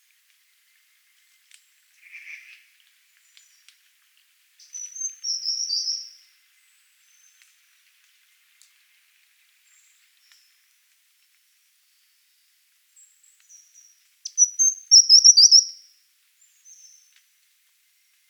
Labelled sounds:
Taiwan Cupwing (Pnoepyga formosana)
- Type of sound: song